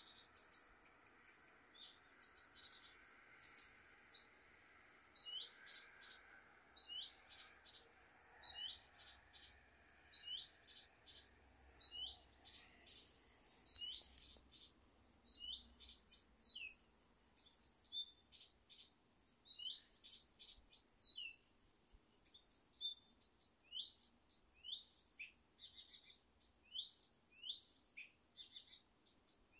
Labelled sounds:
Blyth's Reed Warbler (Acrocephalus dumetorum)
- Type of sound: song